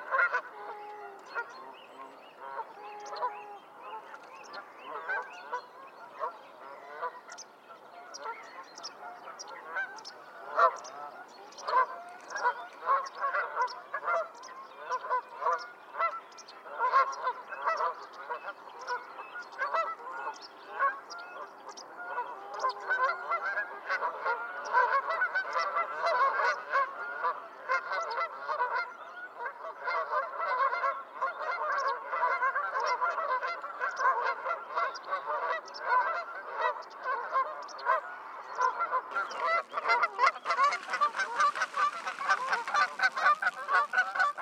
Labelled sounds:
Canada Goose (Branta canadensis)
- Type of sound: call